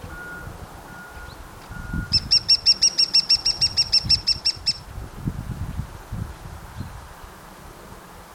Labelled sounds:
Lesser Spotted Woodpecker (Dryobates minor)
- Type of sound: call
- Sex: male
- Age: adult
- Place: Črna vas, Ljubljana, Slovenia
- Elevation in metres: 280
- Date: 2022-11-06 09:00